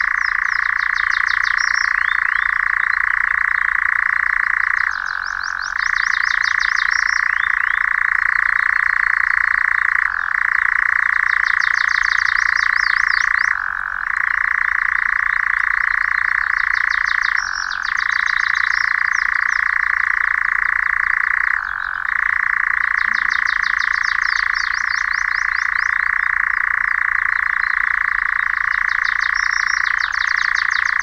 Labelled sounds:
European Nightjar (Caprimulgus europaeus)
- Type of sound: song